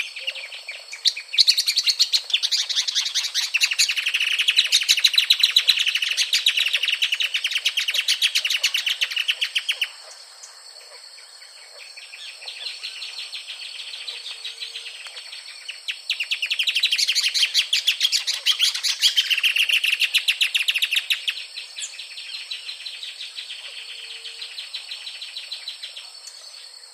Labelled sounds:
Band-tailed Hornero (Furnarius figulus)